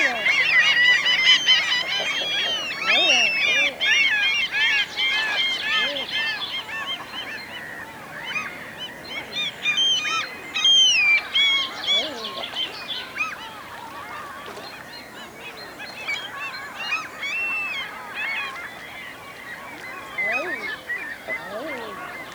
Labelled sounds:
Common Eider (Somateria mollissima)